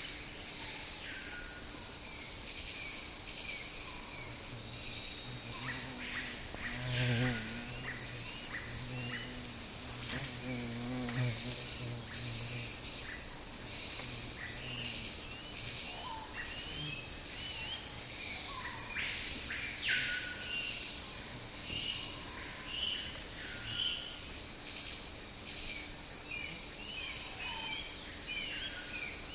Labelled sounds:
Screaming Piha (Lipaugus vociferans)